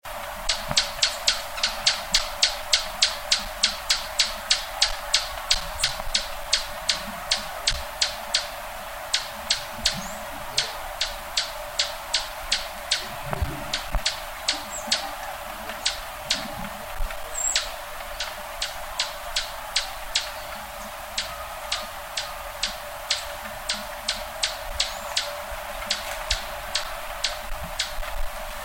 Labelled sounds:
Swallow-tailed Hummingbird (Eupetomena macroura)
- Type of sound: song
- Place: Interlagos, São Paulo, Brazil
- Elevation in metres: 800
- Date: 2011-01-22 16:00
- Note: FNJV 30289